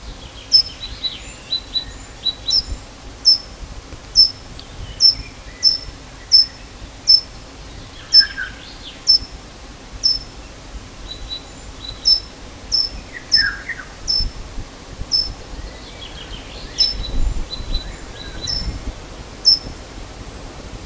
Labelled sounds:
Short-toed Treecreeper (Certhia brachydactyla)
- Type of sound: call